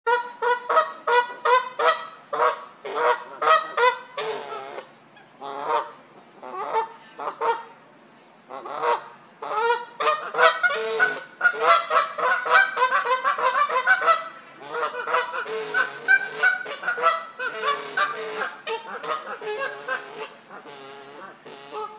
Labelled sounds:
Canada Goose (Branta canadensis)
- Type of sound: call
- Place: Chilliwack, Fraser Valley, British Columbia, Canada
- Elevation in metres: 20
- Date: 2022-03-26 14:37